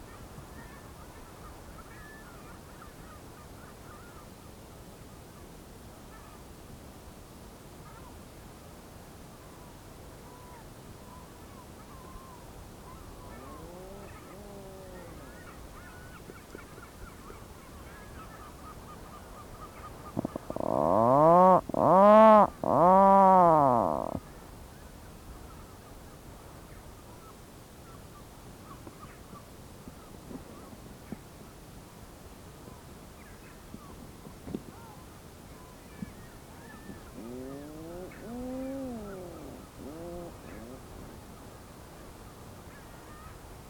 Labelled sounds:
Atlantic Puffin (Fratercula arctica)
- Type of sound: call